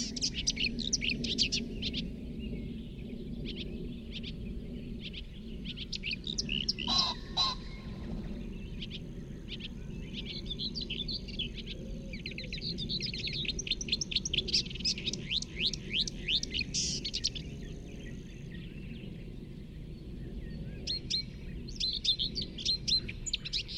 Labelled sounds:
Marsh Warbler (Acrocephalus palustris)
- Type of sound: song